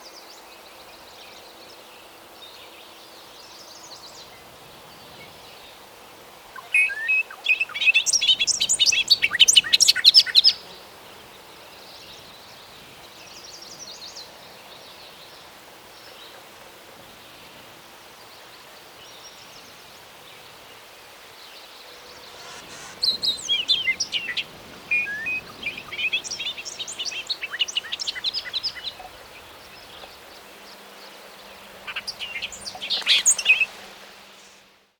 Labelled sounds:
Bobolink (Dolichonyx oryzivorus)